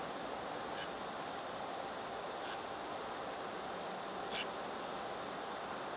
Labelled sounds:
Purple Heron (Ardea purpurea)
- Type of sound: nocturnal flight call
- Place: Tarnos, Landes, Nouvelle-Aquitaine, France
- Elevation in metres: 40
- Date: 2024-04-08 04:30